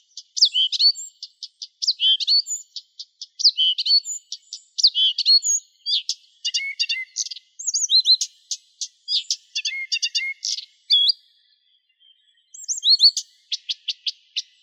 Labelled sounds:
Blyth's Reed Warbler (Acrocephalus dumetorum)
- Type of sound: song